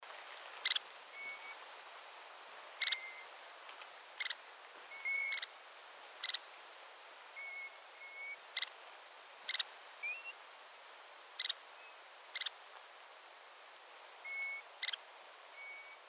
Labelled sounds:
Red-necked Phalarope (Phalaropus lobatus)
- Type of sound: call
- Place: Sorsele, Västerbottens län, Sweden
- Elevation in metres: 800
- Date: 2015-07-17 17:00
- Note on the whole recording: Two adult males and an adult female feeding